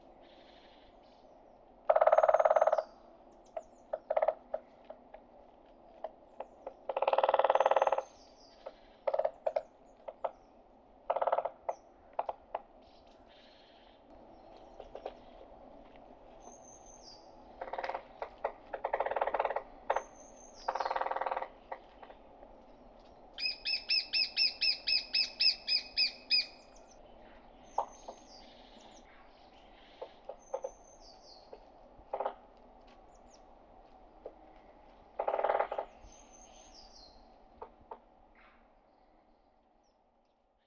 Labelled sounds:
Lesser Spotted Woodpecker (Dryobates minor)